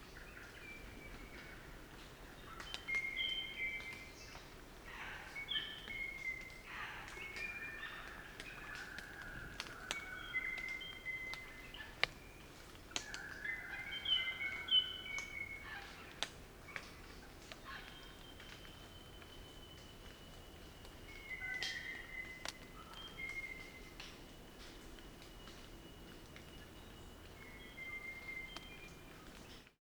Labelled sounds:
Crimson Rosella (Platycercus elegans)